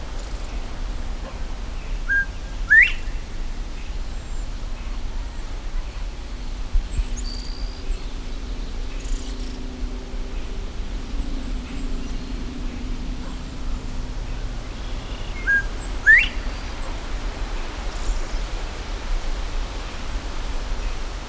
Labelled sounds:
Northern Bobwhite (Colinus virginianus)
- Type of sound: song
- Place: Michigan, St. Clair County, United States
- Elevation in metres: 250
- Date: 2008-06-19